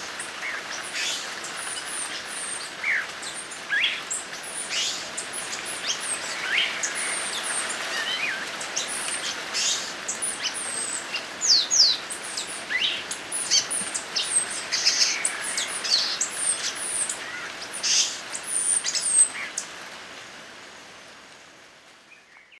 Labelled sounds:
Violaceous Euphonia (Euphonia violacea)
- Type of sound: imitation